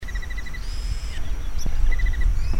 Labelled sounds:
Northern White-fringed Antwren (Formicivora intermedia)
- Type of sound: song
- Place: Colombia desierto de la Tatacoa (Huila), Colombia
- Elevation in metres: 700
- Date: 2011-05-05 08:00